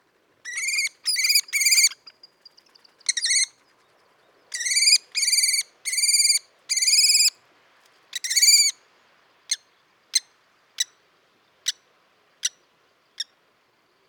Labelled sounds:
Malagasy Kestrel (Falco newtoni)
- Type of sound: call